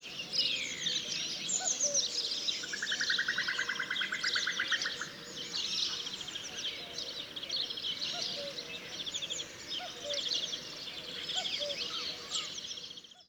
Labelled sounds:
Common Cuckoo (Cuculus canorus)
- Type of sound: call, song
- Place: PN de Monfrague, Extremadura, Spain
- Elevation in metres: 280
- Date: 2013-04-07 08:29
- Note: Song of male and call of female